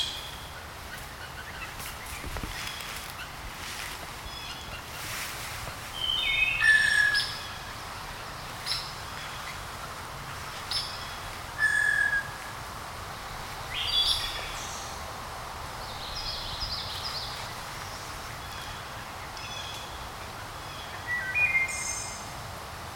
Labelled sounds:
Blue Jay (Cyanocitta cristata)
- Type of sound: call